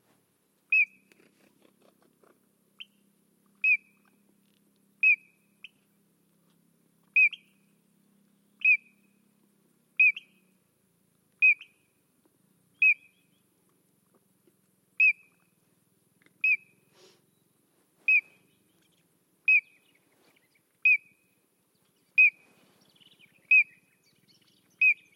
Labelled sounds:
Collared Crescentchest (Melanopareia torquata)
- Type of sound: call
- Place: Parque Municipal de Mucugê, Mucugê, Bahia., Brazil
- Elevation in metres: 900
- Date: 2017-03-29 08:30